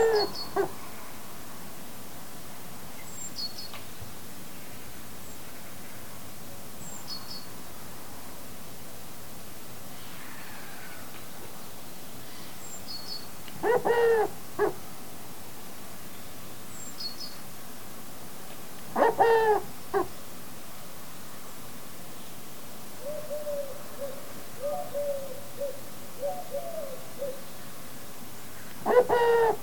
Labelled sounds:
Eurasian Collared Dove (Streptopelia decaocto)
- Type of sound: call